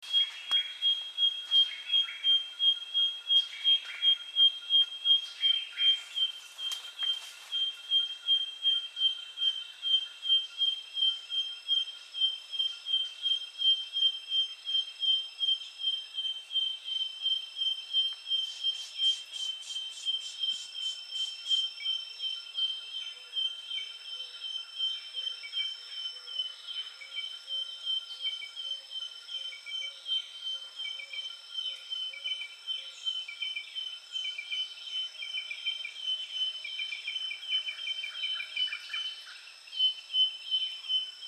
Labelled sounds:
Red-cheeked Wattle-eye (Platysteira blissetti)
- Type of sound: song
- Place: Atewa Range, Ghana
- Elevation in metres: 550
- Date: 2010-04-18